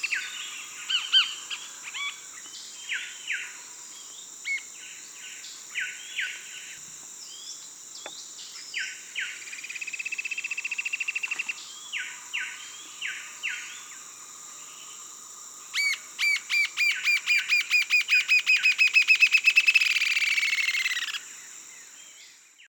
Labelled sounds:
Green-tailed Jacamar (Galbula galbula)
- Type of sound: song